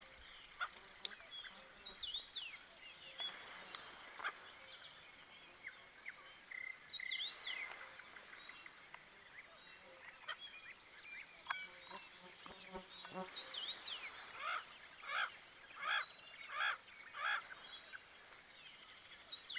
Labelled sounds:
Black-headed Gull (Chroicocephalus ridibundus)
- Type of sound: call
- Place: Poretskiy rayon, Chuvashia, Russian Federation
- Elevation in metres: 80
- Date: 2013-06-09 06:00